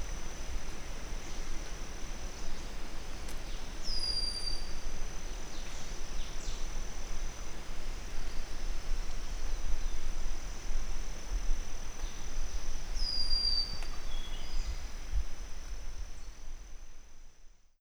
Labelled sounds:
Malayan Whistling Thrush (Myophonus robinsoni)
- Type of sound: call